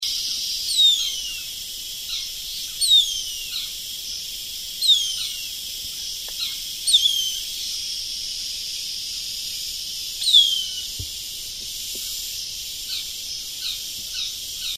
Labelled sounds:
Black-faced Hawk (Leucopternis melanops)
- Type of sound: call
- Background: Neopelma chrysocephalum (calls)
- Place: Reserva Biologica da Campina, north of Manaus, Brazil
- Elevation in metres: 75
- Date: 2006-08-02 8:45